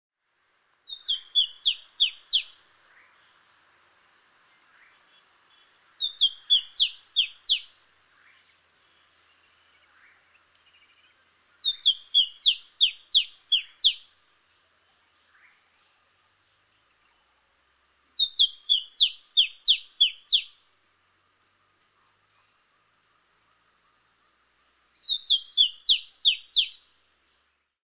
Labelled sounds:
Splendid Sunbird (Cinnyris coccinigastrus)
- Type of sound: song
- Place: Kombo Central, West Coast Region, Gambia
- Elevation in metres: 20
- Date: 2018-06-17 10:00